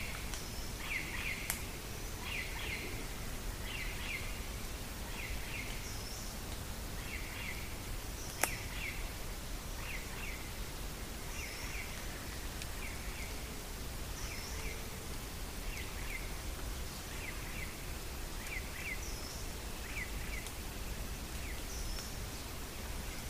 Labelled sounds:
Orange-winged Amazon (Amazona amazonica)
- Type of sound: call, song
- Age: adult
- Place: Baía Formosa, State of Rio Grande do Norte, Brazil
- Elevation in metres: 40
- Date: 2022-08-06 08:30